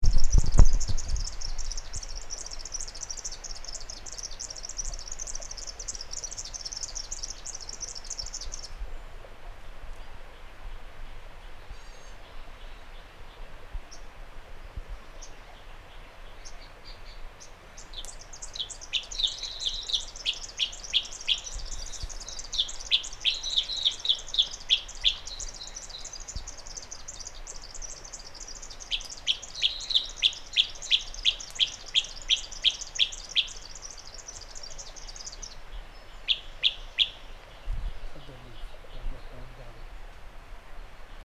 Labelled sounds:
Eastern Double-collared Sunbird (Cinnyris mediocris)
- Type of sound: alarm call, call
- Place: Gibb's Farm, Karatu, Manyara, Tanzania
- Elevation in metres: 1600
- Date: 2010-07-29 11:00
- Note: Eastern-Double Collared Sunbird is repetitive trill though out. At approximately 18 seconds, Brown-headed Apalis alarm call begins in background. Both birds were seen perched on bare branches in small trees beside path. Habitat was damp montane forest